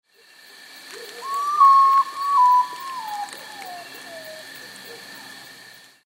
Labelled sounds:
Common Potoo (Nyctibius griseus)
- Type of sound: song
- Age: adult
- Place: PRN Barbas-Bremen // Circuito Turistico Sur Oriente, Pereira, Risaralda, Colombia
- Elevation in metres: 2000
- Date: 2019-08-23 23:30